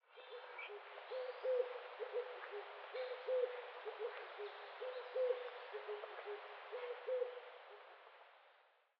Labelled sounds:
Red-eyed Dove (Streptopelia semitorquata)
- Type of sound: song
- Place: Hessequa Local Municipality (near Barrydale), Overberg District Municipality, Western Cape, South Africa
- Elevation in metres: 380
- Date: 2022-12-05 07:44